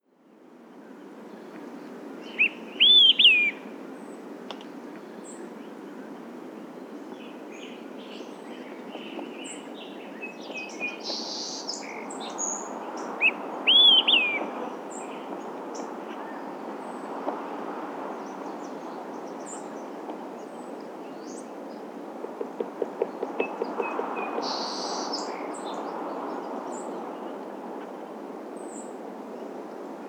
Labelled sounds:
Olive-sided Flycatcher (Contopus cooperi)
- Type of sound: song
- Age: adult
- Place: Atascadero, Cerro Alto Campground, San Luis Obispo County, California, United States
- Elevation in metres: 300
- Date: 2020-04-25 8:57
- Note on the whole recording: Same as earlier OSF at the top of the pine. (Sennheiser ME62 omni mic, 24 inch Roché parabola, Marantz PMD 661)